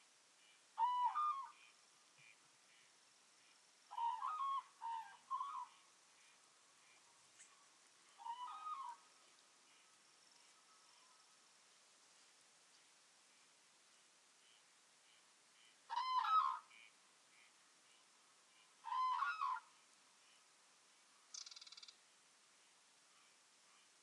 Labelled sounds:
Common Crane (Grus grus)
- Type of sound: duet, flight call
- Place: Lawki Swamp, Biebrzanski NP, Gmina Trzcianne (near Stójka), moniecki, podlaskie, Poland
- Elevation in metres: 100
- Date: 2020-07-01 02:50